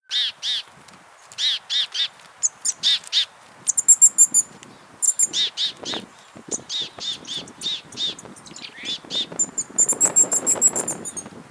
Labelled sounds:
Grey-headed Chickadee (Poecile cinctus)
- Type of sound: alarm call
- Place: Inari, Northern Lapland, Finland
- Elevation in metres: 170
- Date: 2021-09-29 11:00